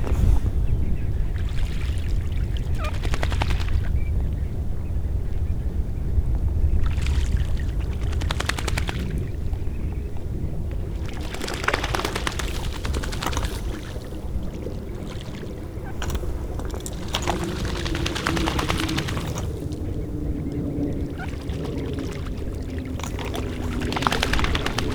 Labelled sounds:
Northern Shoveler (Spatula clypeata)
- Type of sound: call